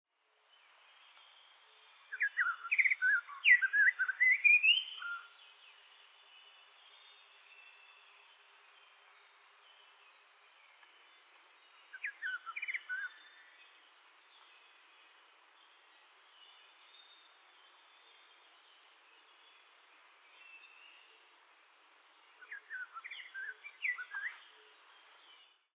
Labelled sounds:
African Hill Babbler (Sylvia abyssinica)
- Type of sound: Song
- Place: Mazumbai Forest Reserve, Tanzania
- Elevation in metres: 1650
- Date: 2011-11-08 09:15
- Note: Bird unseen. Habitat: Primary montane forest